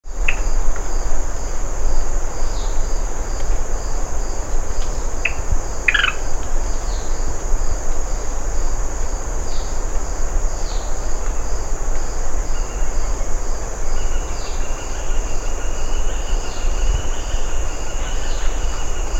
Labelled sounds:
Rusty-fronted Tody-Flycatcher (Poecilotriccus latirostris)
- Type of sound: call?
- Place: Amazonia Lodge, Alto Madre de Dios, Peru
- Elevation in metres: 550
- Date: 2009-04-13 10:55